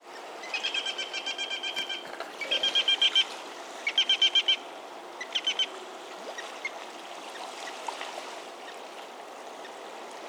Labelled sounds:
Grey-headed Woodpecker (Picus canus)
- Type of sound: call
- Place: Hörnefors, Umeå, Västerbottens län, Sweden
- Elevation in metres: 10
- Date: 2018-10-16 08:00